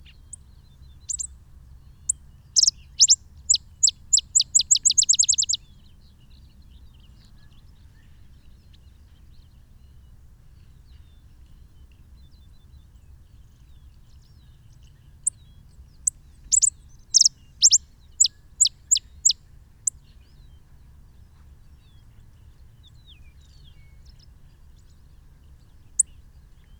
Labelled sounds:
Botteri's Sparrow (Peucaea botterii)
- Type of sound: song
- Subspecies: botterii
- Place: Presa San Ildefonso, Aculco, Estado de México, Mexico
- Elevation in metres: 2300
- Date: 2017-08-18 08:30
- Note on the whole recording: wildtgronics mono amplified DR05 audacity, amplified and Aufilter